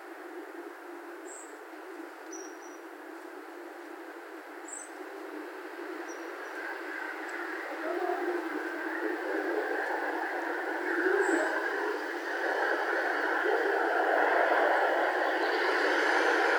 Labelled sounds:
Common Blackbird (Turdus merula)
- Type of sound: call